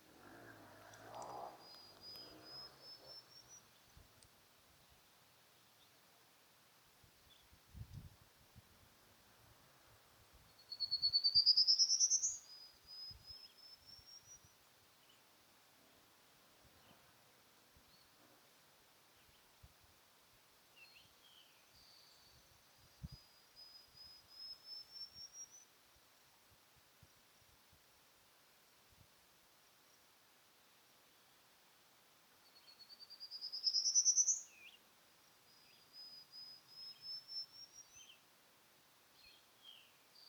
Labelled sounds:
Prairie Warbler (Setophaga discolor)
- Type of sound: song